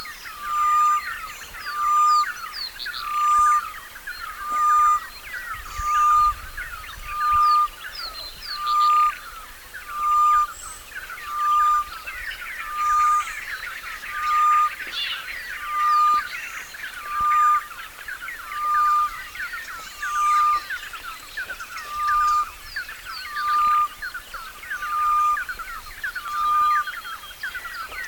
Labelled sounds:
Grey-headed Bushshrike (Malaconotus blanchoti)
- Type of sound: song
- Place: near Mkomazi NP, Tanzania
- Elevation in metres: 1000
- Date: 2019-04-01 07:30